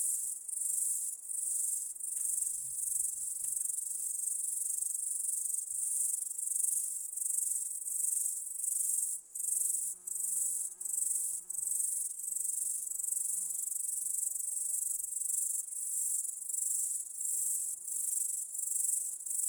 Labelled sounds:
Calabrian Green Bush-cricket (Tettigonia silana)
- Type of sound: calling song